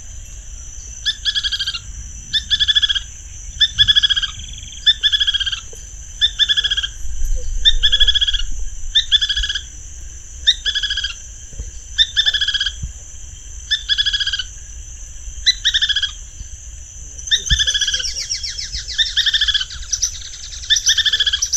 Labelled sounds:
Dark-breasted Spinetail (Synallaxis albigularis)
- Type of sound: song